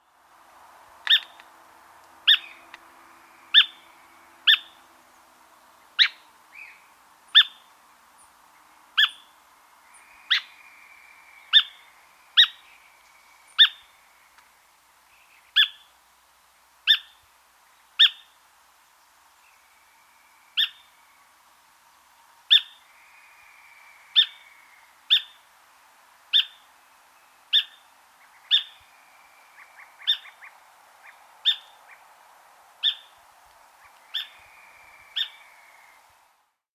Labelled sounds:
Unicolored Tapaculo (Scytalopus unicolor)
- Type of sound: call
- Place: Cajamarca area, Cajamarca, Peru
- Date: 2008-01-11 08:00
- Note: ID certainty 100%. (Archiv. tape 528 side A track 131 seq. A)